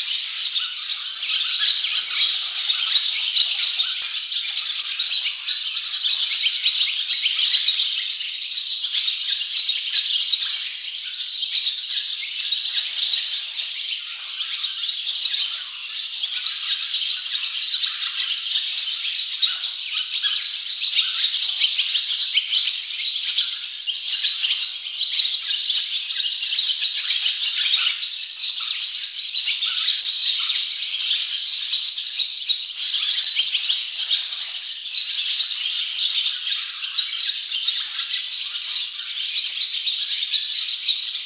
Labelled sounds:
Barn Swallow (Hirundo rustica)